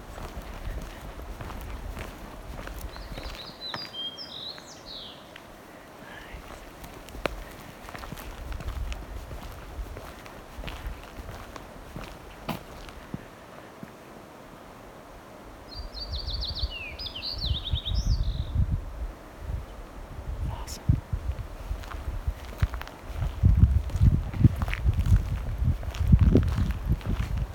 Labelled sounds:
Slate-colored Fox Sparrow (Passerella schistacea)
- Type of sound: song